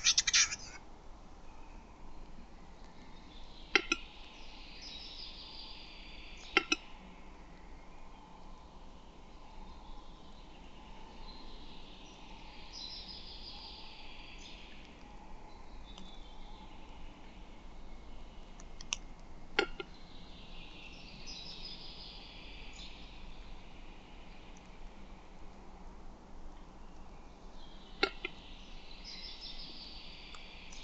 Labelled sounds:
Western Capercaillie (Tetrao urogallus)